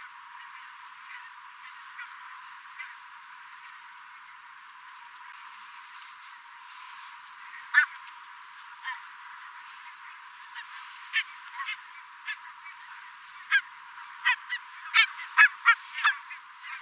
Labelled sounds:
Barnacle Goose (Branta leucopsis)
- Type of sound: call